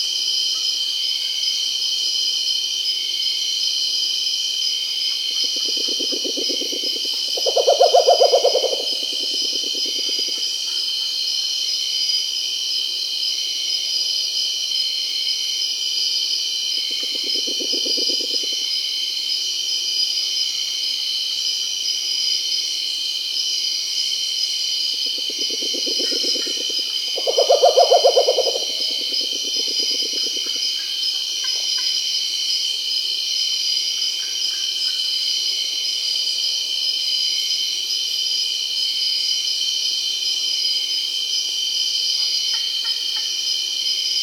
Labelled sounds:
Band-bellied Owl (Pulsatrix melanota)